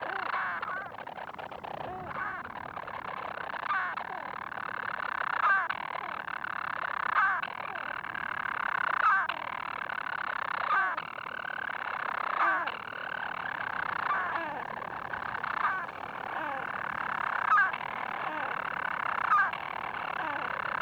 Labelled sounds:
European Storm Petrel (Hydrobates pelagicus)
- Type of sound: song
- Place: Skokholm Island, Pembrokeshire, Wales, United Kingdom
- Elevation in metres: 30
- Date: 2016-05-20 02:00
- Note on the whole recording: in the 'Garden Wall'; wind blowing through